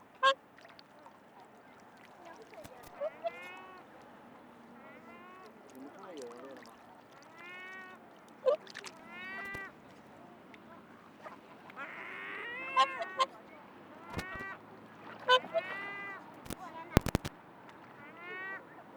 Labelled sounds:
Whooper Swan (Cygnus cygnus)
- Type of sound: call
- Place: Reykjavík, Capital Region, Iceland
- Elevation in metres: 40
- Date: 2018-08-17 07:30